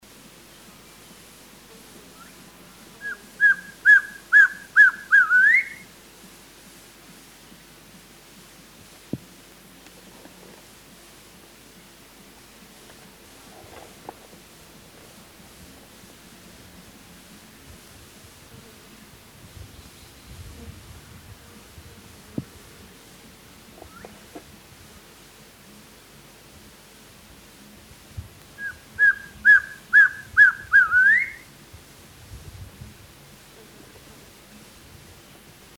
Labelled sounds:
Watkins's Antpitta (Grallaria watkinsi)
- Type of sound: song
- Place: Loja: nw-end Jorupe Reserve, Ecuador
- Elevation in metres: 1226
- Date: 2005-03-01 15:45